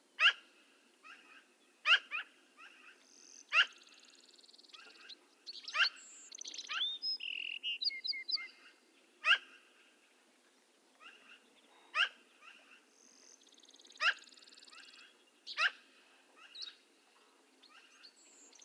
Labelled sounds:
Black-billed Magpie (Pica hudsonia)
- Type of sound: call